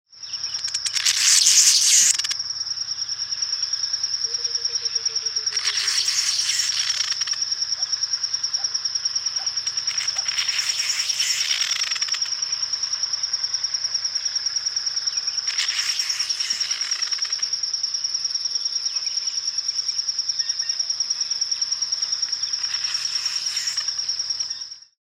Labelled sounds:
Chestnut Weaver (Ploceus rubiginosus)
- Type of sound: song
- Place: Kilimanjaro Golf and Wildlife Estate, Usa River, Arusha, Tanzania
- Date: 2019-10-28 07:00